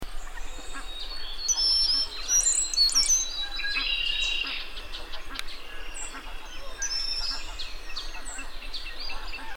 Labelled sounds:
Brown-headed Cowbird (Molothrus ater)
- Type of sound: km south of Fishing Lake, SK male flight whistle
- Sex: male
- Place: 3 km south of Fishing Lake, SK, Canada
- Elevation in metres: 3
- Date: 2013-05-18 07:51